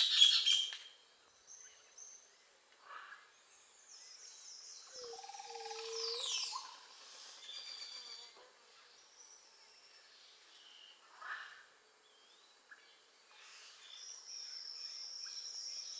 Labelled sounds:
Rufous Hornero (Furnarius rufus)